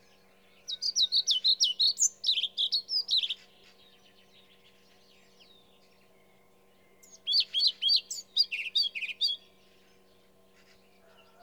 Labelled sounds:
European Pied Flycatcher (Ficedula hypoleuca)
- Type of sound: song